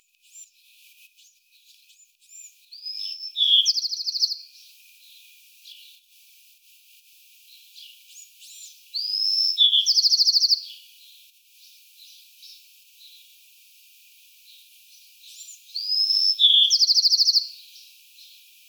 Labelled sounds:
Bewick's Wren (Thryomanes bewickii)
- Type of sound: song
- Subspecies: calophonus
- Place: Vancouver Island (near Victoria), Capital, British Columbia, Canada
- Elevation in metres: 10
- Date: 2020-05-02 05:30